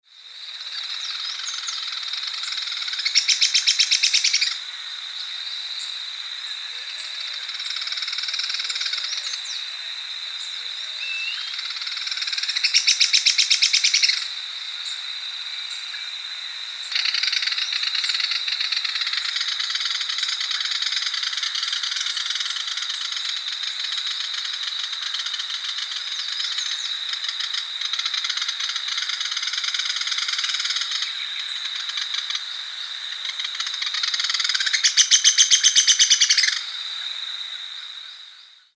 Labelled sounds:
Buff-browed Foliage-gleaner (Syndactyla rufosuperciliata)
- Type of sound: song
- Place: Itabo, Paraguay
- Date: 2003-09-03